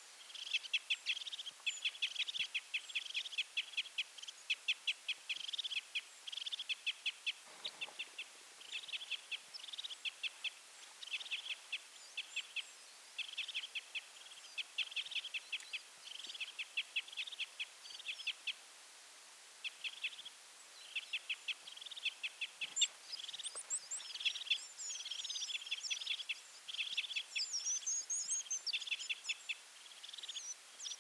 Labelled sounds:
Red Crossbill (Loxia curvirostra)